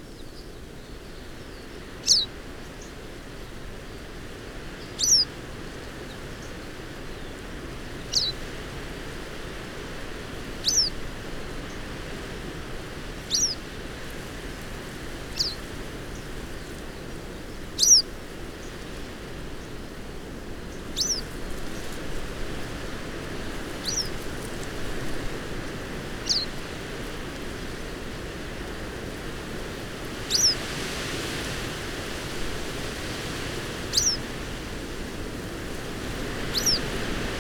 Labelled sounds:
Western Yellow Wagtail (Motacilla flava)